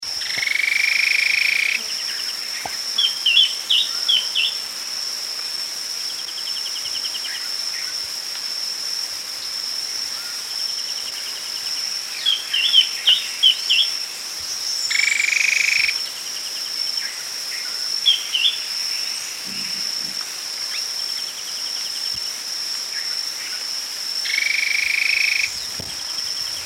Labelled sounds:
Yellow Tyrannulet (Capsiempis flaveola)
- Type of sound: song
- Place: Ubatuba, SP. Folha Seca, Brazil
- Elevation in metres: 380
- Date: 1996-04-07 07:00